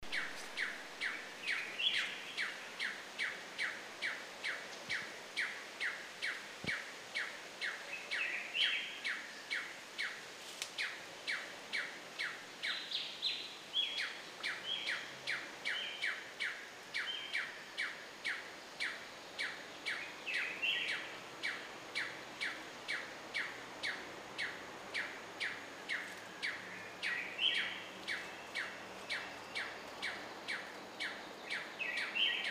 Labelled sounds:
Yellow-lored Bristlebill (Bleda notatus)
- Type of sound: song
- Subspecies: ugandae
- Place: Mabira forest, Uganda
- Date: 2010-07-03 15:11